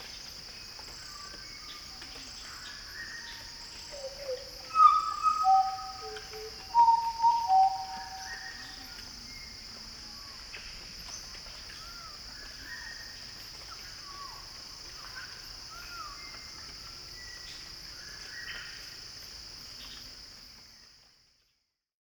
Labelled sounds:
Hooded Butcherbird (Cracticus cassicus)
- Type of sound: song